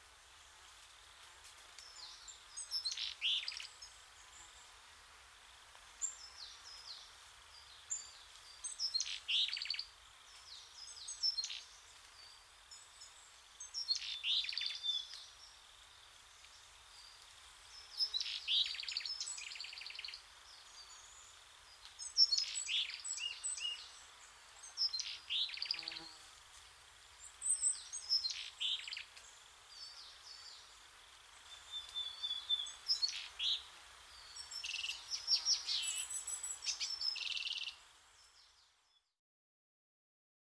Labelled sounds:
Willow Tit (Poecile montanus)
- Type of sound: song